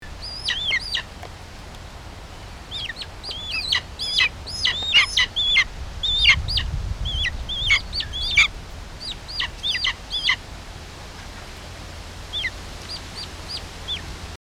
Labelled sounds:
Variable Hawk (Geranoaetus polyosoma)
- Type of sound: begging call
- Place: San José de Maipo (near Santiago), Cordillera Province, Santiago Metropolitan Region, Chile
- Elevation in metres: 1800
- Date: 2013-01-24 12:00
- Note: Juveniles en el nido (young in the nest)